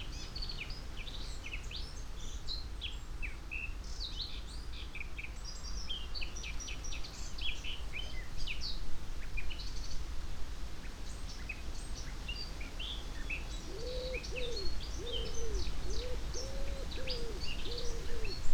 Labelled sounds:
Eurasian Blackcap (Sylvia atricapilla)